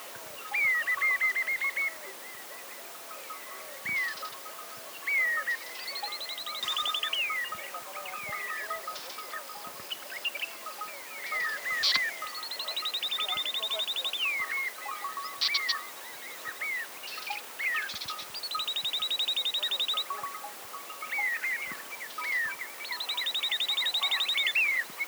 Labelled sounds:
Common Babbler (Argya caudata)
- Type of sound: song